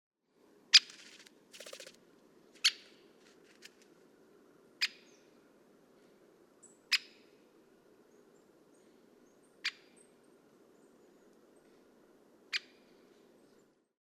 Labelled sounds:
Great Spotted Woodpecker (Dendrocopos major)
- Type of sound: call, flight call
- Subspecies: pinetorum
- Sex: male
- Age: adult
- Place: KPN, Poland
- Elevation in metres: 70
- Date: 2019-12-16 12:30